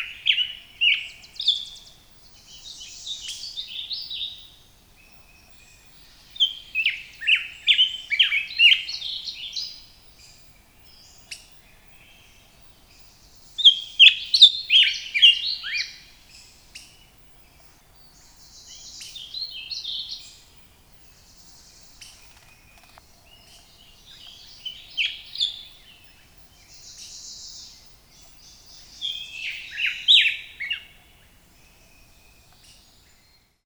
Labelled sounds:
Black-headed Grosbeak (Pheucticus melanocephalus)